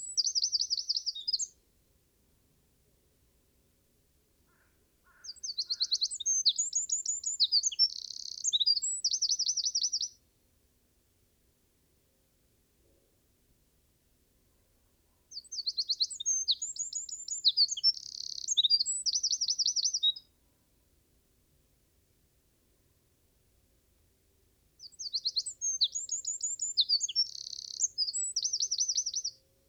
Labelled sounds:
Eurasian Wren (Troglodytes troglodytes)
- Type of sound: song